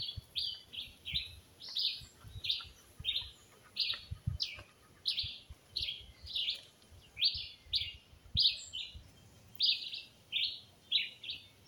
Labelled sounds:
Yellow-green Vireo (Vireo flavoviridis)
- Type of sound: song